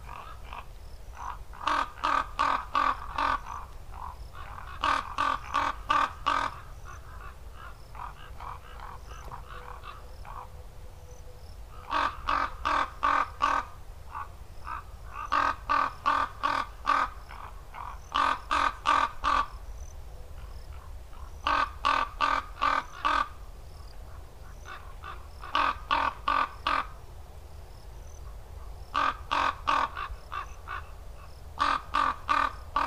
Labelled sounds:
Northern Raven (Corvus corax)